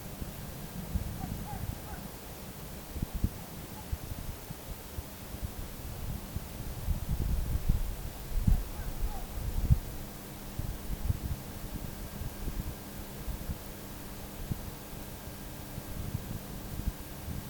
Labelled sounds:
Eurasian Eagle-Owl (Bubo bubo)
- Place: Besançon, Doubs, Bourgogne-Franche-Comté, France
- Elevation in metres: 300
- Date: 2020-11-27 00:00
- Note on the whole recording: Cris au milieu d'une longue séquence de chants d'un couple de grand-duc. A confirmer !